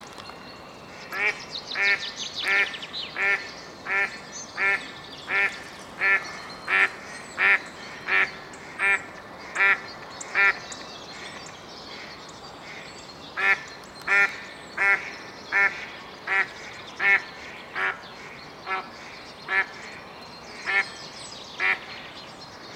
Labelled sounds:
Mallard (Anas platyrhynchos)
- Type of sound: call
- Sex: female
- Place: Karlsruhe (near Stutensee), Karlsruhe, Baden-Württemberg, Germany
- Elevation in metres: 110
- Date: 2018-03-11 09:30
- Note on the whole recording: Rufe der Weibchen, eine Gruppe von Stockenten auf dem Wasser